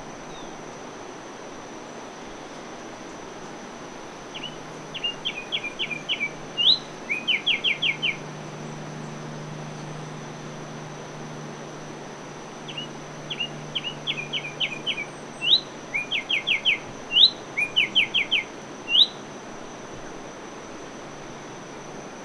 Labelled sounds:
Black-striped Sparrow (Arremonops conirostris)
- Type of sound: song